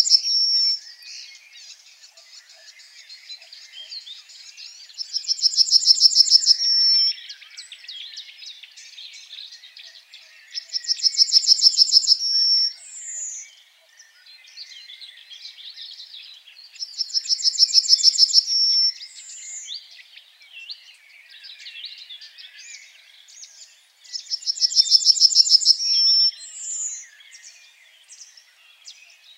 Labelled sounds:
Yellowhammer (Emberiza citrinella)
- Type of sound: song